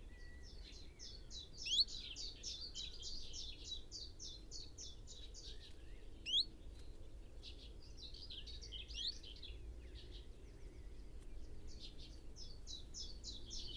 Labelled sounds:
Common Chiffchaff (Phylloscopus collybita)